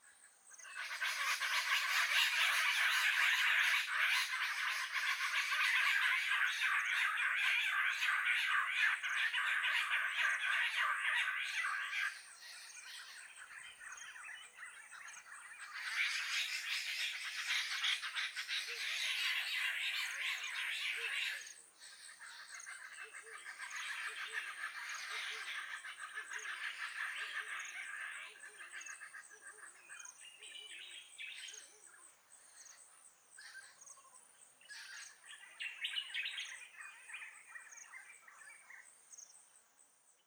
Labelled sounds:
Blackcap Babbler (Turdoides reinwardtii)
- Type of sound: call
- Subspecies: reinwardtii
- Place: Sandicoly (palmeraie), Fatick, Senegal
- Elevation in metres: 5
- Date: 2017-06-18 08:00